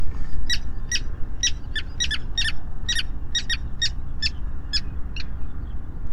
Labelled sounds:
Common Tern (Sterna hirundo)
- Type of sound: alarm call, call, flight call
- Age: adult
- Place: Ulaanbaatar, Xan-Uul, Ulaanbaatar, Mongolia
- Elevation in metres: 1200
- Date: 2023-05-21 11:49